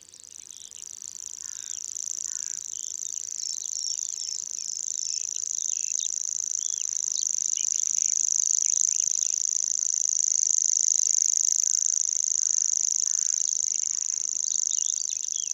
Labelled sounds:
Common Grasshopper Warbler (Locustella naevia)
- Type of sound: song